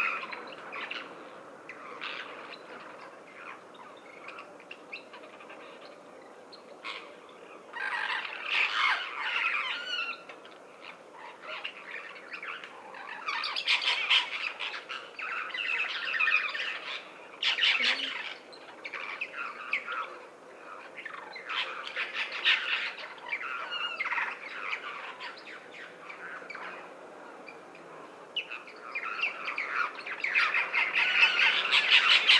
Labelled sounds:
White-fronted Amazon (Amazona albifrons)